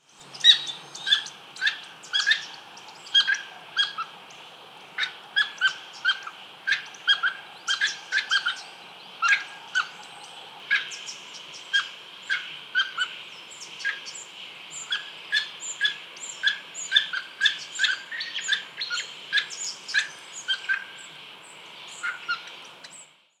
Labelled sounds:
Spotless Crake (Zapornia tabuensis)
- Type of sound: call
- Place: Shanes Park, Blacktown City Council, New South Wales, Australia
- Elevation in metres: 20
- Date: 2016-08-01 15:30
- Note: Two birds calling in this cut